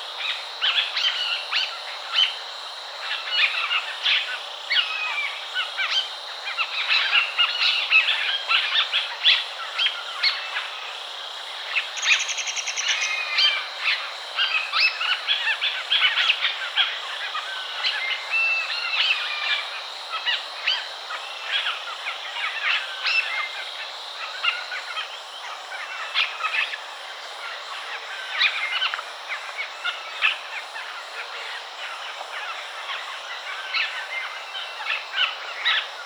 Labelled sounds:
Black Bulbul (Hypsipetes leucocephalus)
- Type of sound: call